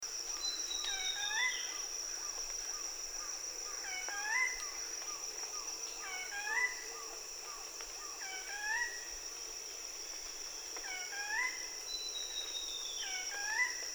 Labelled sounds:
Ruddy Foliage-gleaner (Clibanornis rubiginosus)
- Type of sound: song
- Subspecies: watkinsi
- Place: Parque estadual Chandless, State of Acre, Brazil
- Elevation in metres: 180
- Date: 2019-05-08 07:30